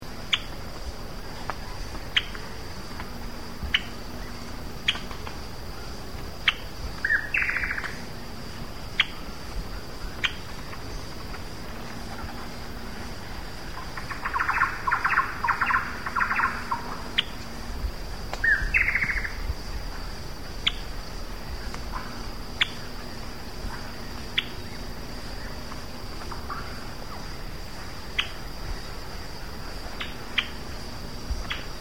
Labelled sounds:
Rusty-fronted Tody-Flycatcher (Poecilotriccus latirostris)
- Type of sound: call
- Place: Florida, Noel Kempff Mercado NP, Santa Cruz, Bolivia
- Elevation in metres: 200
- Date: 1993-04-23 7:30